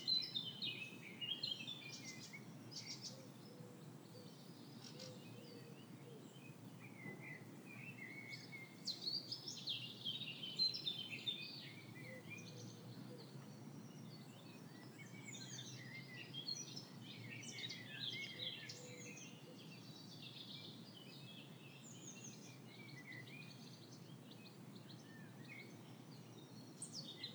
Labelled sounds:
Eurasian Blackcap (Sylvia atricapilla)